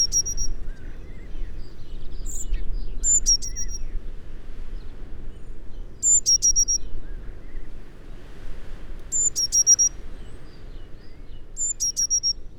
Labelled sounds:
Eurasian Blue Tit (Cyanistes caeruleus)
- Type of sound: call
- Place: Ryedale District (near Helperthorpe), North Yorkshire, England, United Kingdom
- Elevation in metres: 80
- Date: 2018-02-20 07:10
- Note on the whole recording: Blue tit call ... song ... not filtered ... parabolic ... background noise